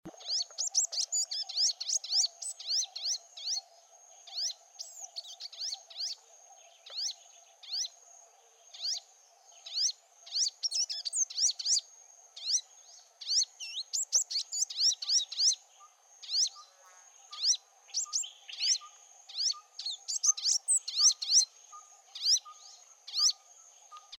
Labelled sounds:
Pygmy Sunbird (Hedydipna platura)
- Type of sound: song
- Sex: male
- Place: Comoe, Cascades, Burkina Faso
- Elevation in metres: 280
- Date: 2012-12-11 08:31
- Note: bird photographed